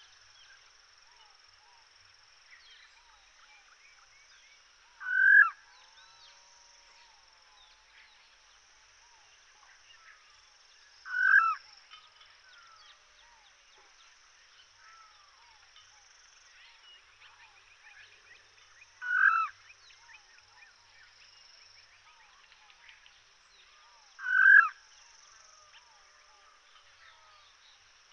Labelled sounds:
Lesser Ground Cuckoo (Morococcyx erythropygus)
- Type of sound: song